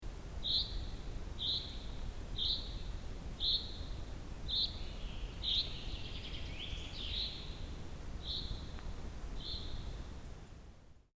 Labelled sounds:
Common Chaffinch (Fringilla coelebs)
- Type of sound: call
- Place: Naturpark Stromberg-Heuchelberg, Baden-Württemberg, Germany
- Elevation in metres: 400
- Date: 2016-03-21
- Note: Deciduous forest. Noon